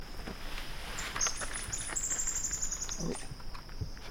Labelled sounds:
Roraiman Flycatcher (Myiophobus roraimae)
- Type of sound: song
- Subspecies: rufipennis
- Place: Reserva Forestal El Zarza, track beyond signpost. Provincia de Zamora Chinchipe, Ecuador
- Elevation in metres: 1600
- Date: 2020-02-03 08:49